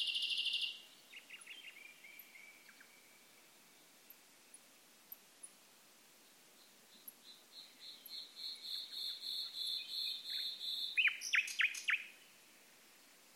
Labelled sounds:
Common Nightingale (Luscinia megarhynchos)
- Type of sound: song